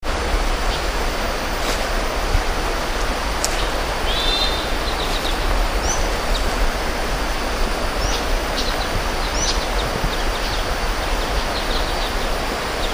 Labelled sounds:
Whitehead's Spiderhunter (Arachnothera juliae)
- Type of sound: call
- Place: Liwagu River trail, Mount Kinabalu, Sabah, Borneo, Malaysia
- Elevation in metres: 1400
- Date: 2010-03-21